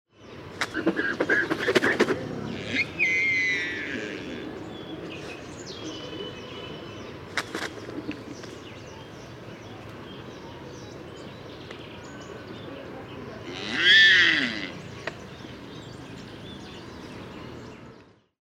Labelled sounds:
Marabou Stork (Leptoptilos crumenifer)
- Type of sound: call
- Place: Lake Awassa, Ethiopia
- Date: 2015-12-17 10:00